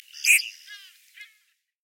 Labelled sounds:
Red-crested Pochard (Netta rufina)
- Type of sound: call
- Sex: male
- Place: Chablais de Cudrefin, VD, Switzerland
- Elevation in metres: 420
- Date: 2014-06-26 12:30